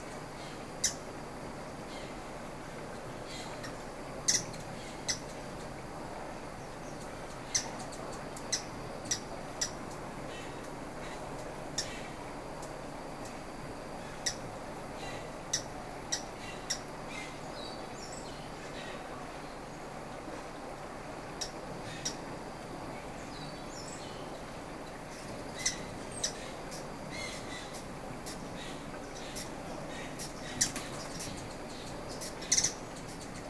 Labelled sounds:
Rufous Sabrewing (Pampa rufa)
- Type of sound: call
- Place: Finca El Pilar, San Cristobal El Bajo, Sacatepequez, Guatemala
- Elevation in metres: 1608
- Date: 2010-08-26
- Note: calls from single individual while feeding